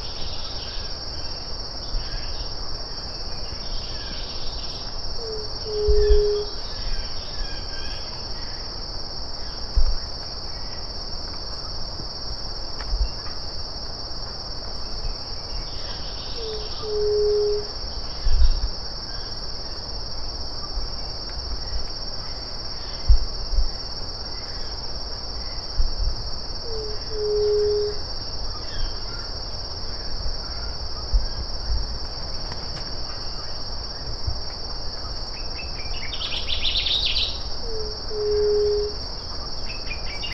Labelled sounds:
White-tipped Dove (Leptotila verreauxi)
- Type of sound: song